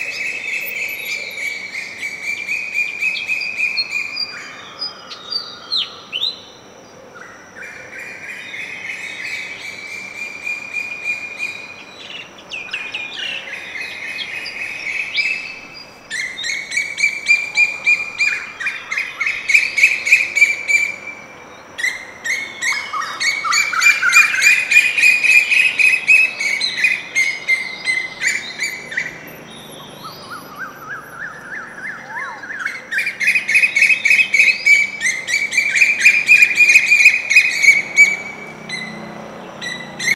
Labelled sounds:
Asian Koel (Eudynamys scolopaceus)
- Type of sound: call